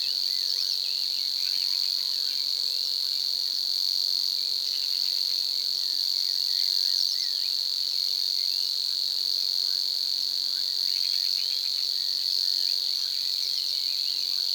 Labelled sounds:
Savi's Warbler (Locustella luscinioides)